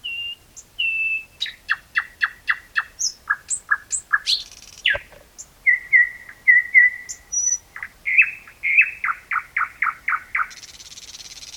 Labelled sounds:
Thrush Nightingale (Luscinia luscinia)
- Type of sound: song